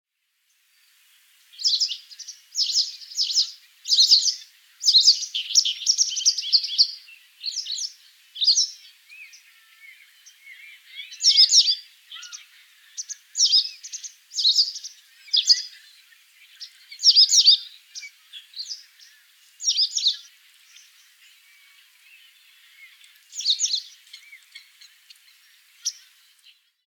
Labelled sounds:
White Wagtail (Motacilla alba)
- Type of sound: call, song
- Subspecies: leucopsis
- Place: Xingyuan Lake Park, Shanghai, China
- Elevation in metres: 0
- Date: 2022-01-03 17:00
- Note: Rode VideoMic NTG